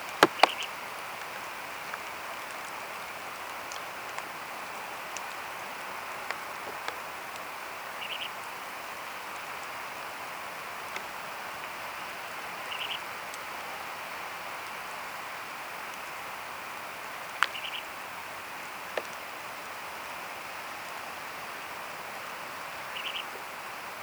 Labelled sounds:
Kentish Plover (Charadrius alexandrinus)
- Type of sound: song